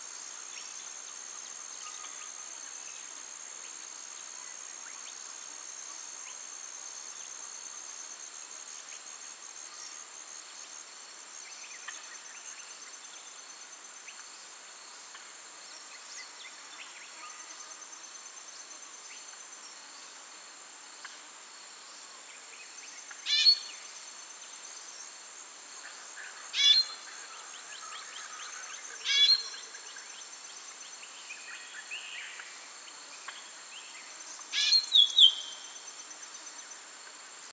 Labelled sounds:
Hair-crested Drongo (Dicrurus hottentottus)
- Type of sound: song